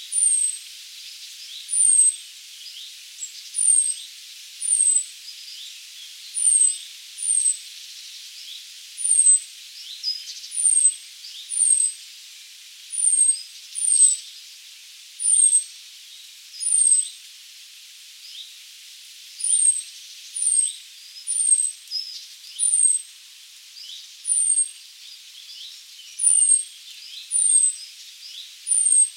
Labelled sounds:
European Robin (Erithacus rubecula)
- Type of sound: call